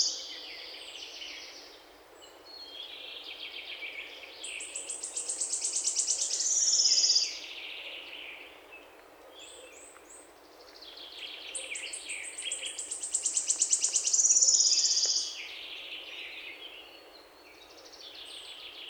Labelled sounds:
Wood Warbler (Phylloscopus sibilatrix)
- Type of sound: song